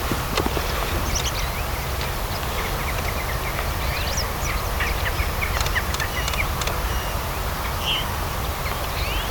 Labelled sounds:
Western Yellow Wagtail (Motacilla flava)
- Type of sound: call
- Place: Great Britain (near Titchfield), Hampshire, England, United Kingdom
- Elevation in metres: 0
- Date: 2020-10-19 09:00
- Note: Getting late for this species here, so this recording is the equivalent of a "record shot"!